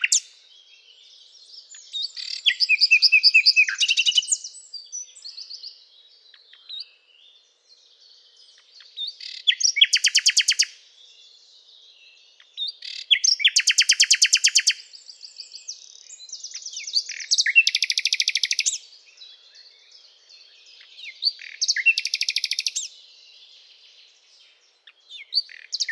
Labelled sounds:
Common Nightingale (Luscinia megarhynchos)
- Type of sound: song